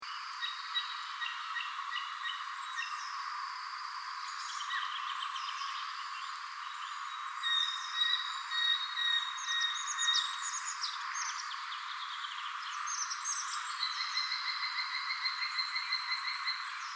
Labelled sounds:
Song Thrush (Turdus philomelos)
- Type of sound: aberrant, song
- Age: adult
- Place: Naturpark Stromberg-Heuchelberg, Baden-Württemberg, Germany
- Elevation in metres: 260
- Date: 2012-04-16
- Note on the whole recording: Perched in canopy. Deciduous forest. Late morning. Terribly edited back in 2012, but interesting document. Cut 3 of 4. Aberrant songs in Naturpark Stromberg / Heuchelberg